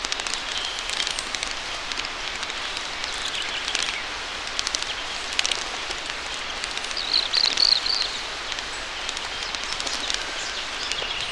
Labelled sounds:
Grey-rumped Swift (Chaetura cinereiventris)
- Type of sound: call
- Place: Ubatuba - Pica Pau area, Sao Paulo, Brazil
- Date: 2004-07-25 07:45
- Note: ID certainty 100%. (Archiv. tape 323 side B track 45 seq. A)